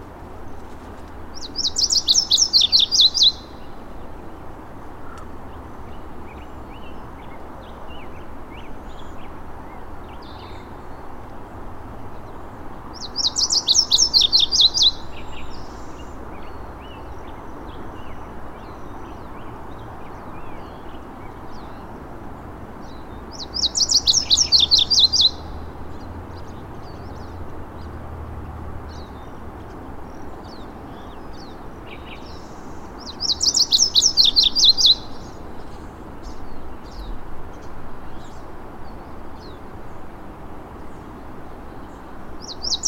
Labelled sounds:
Indigo Bunting (Passerina cyanea)
- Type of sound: song